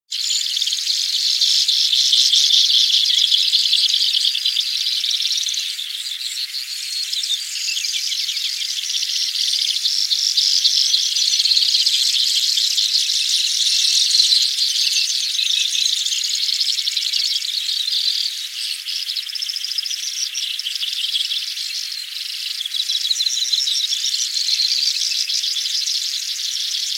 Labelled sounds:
Brewer's Sparrow (Spizella breweri)
- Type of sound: song
- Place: BLM/State Trust Land s.e. of Aguila, Maricopa County, Arizona, United States
- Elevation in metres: 700
- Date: 2014-03-28 09:00